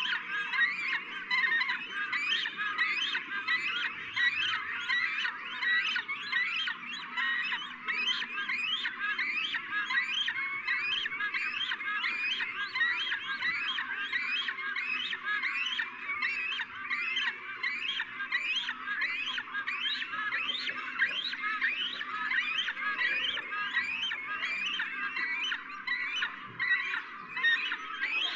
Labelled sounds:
Great Cormorant (Phalacrocorax carbo)